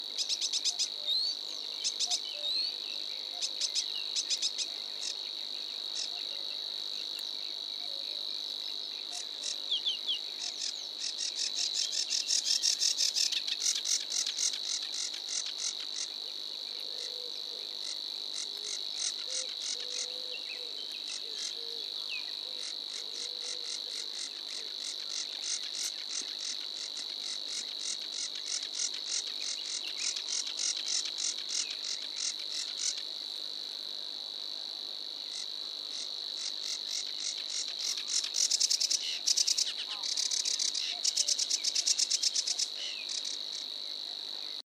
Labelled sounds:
Sedge Warbler (Acrocephalus schoenobaenus)
- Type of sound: song
- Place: Oder-Spree (near Storkow), Brandenburg, Germany
- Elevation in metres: 40
- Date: 2023-05-17 04:56